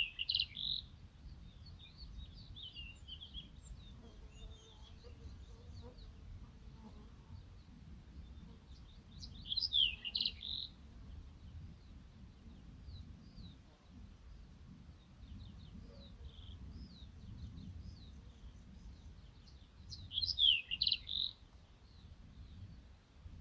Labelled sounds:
Black-headed Bunting (Emberiza melanocephala)
- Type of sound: song